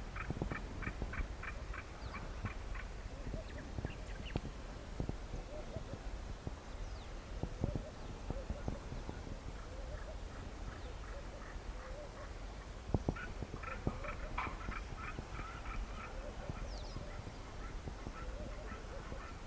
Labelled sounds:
Northern Black Korhaan (Afrotis afraoides)
- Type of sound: call